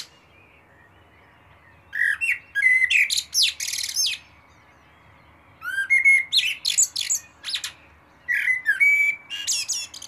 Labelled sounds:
Common Blackbird (Turdus merula)
- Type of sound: song